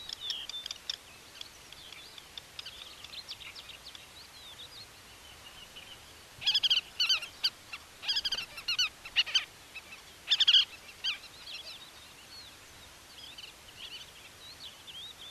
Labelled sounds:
Collared Pratincole (Glareola pratincola)